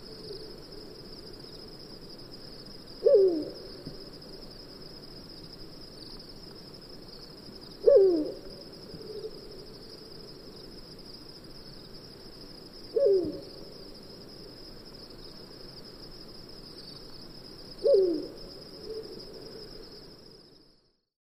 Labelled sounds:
Pharaoh Eagle-Owl (Bubo ascalaphus)